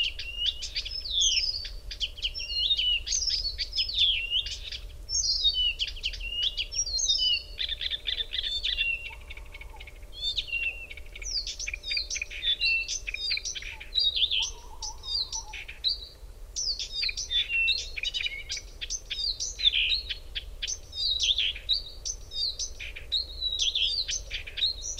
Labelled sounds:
Blyth's Reed Warbler (Acrocephalus dumetorum)